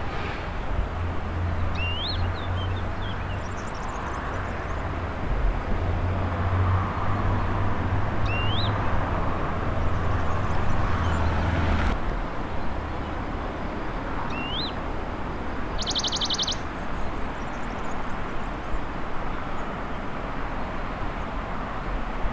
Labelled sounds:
Western Bonelli's Warbler (Phylloscopus bonelli)
- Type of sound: song